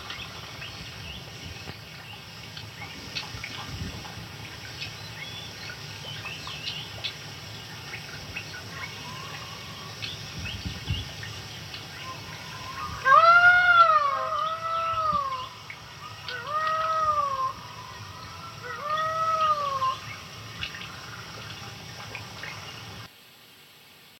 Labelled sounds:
Green Peafowl (Pavo muticus)
- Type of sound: song